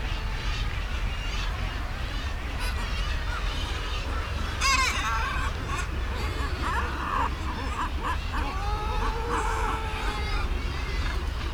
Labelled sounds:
Common Murre (Uria aalge)
- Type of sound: call